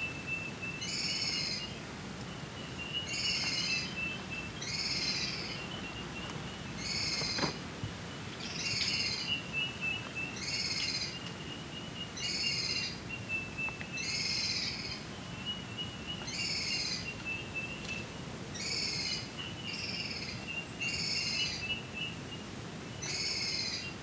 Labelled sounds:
Brown-rumped Tapaculo (Scytalopus latebricola)
- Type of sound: call